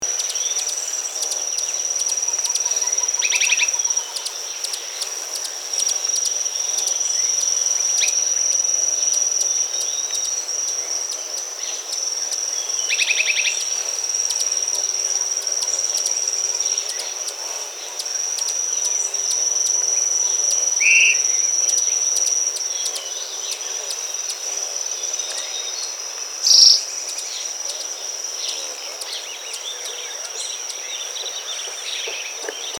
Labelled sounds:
Esmeraldas Woodstar (Chaetocercus berlepschi)
- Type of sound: call
- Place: Ayampe, Manabi, Ecuador
- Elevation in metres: 50
- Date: 2008-01-16 06:45
- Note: calls from a female visitng a patch of flowers